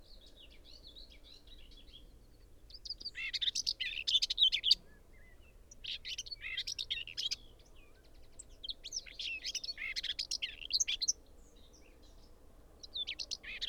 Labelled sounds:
Common Whitethroat (Curruca communis)
- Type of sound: song
- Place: Ryedale District (near Helperthorpe), North Yorkshire, England, United Kingdom
- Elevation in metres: 90
- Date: 2015-05-14 06:27